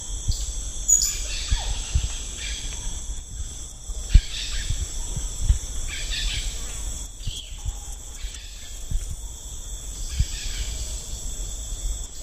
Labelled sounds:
Golden-headed Manakin (Ceratopipra erythrocephala)
- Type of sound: call
- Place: Puerto Almendra, Loreto, Peru
- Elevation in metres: 0
- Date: 2006-10-10 10:00
- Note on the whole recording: A rather long stretch of several lekking manakins, several calls and a distictive rising 'song'. Nice birds